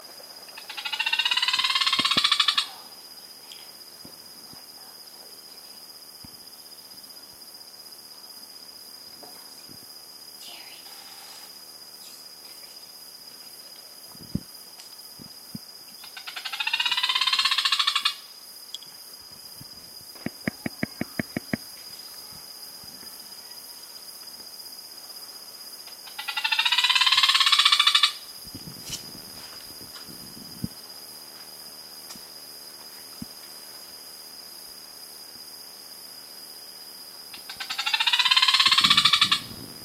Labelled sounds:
Peruvian Recurvebill (Syndactyla ucayalae)
- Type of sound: song
- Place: Plataforma, San Martin, Peru
- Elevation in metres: 1600
- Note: El ave estaba cantando en forma natural y la grabacion se hizo sin usar Playback, despues de obtener la grabacion use el playback pero no pude ver el ave, el habitat era un bosque malogrado dinde prevalecia los arbustos y un bosque rodeado de plantaciones de cafe a unos 150 metros se podia ver un bosque secundario el ave canto y canto pero no pudimos observarla estaba a una altura de 1m mas a menos en relacion al suelo